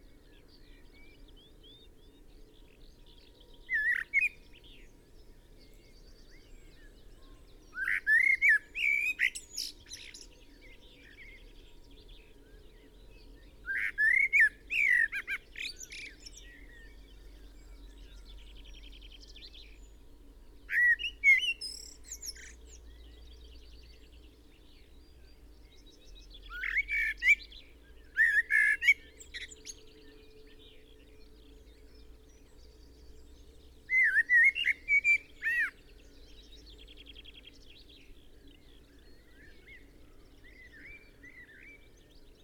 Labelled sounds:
Common Blackbird (Turdus merula)
- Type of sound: song